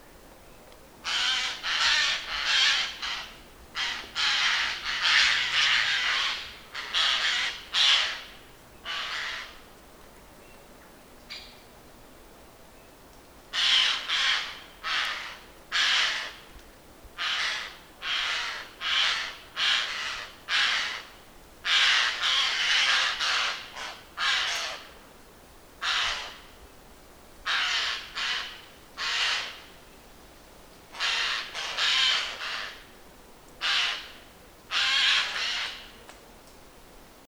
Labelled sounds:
Eurasian Jay (Garrulus glandarius)
- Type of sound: call